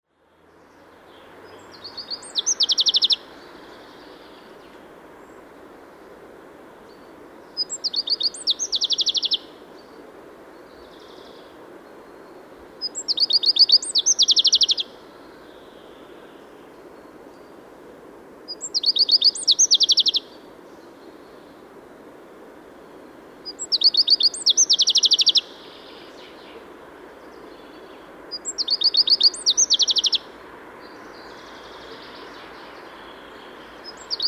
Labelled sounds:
Common Chaffinch (Fringilla coelebs)
- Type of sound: call, imitation, song
- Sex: male
- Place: Saulkrasti, Latvia
- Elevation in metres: 20
- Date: 2010-04-09 08:50
- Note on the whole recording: First sings a Wren-like song, then a few proper songs follow after some typical Chaffinch calls, all made by the same bird